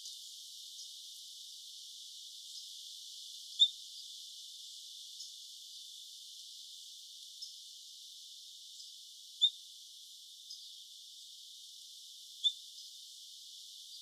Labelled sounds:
Abert's Towhee (Melozone aberti)
- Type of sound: call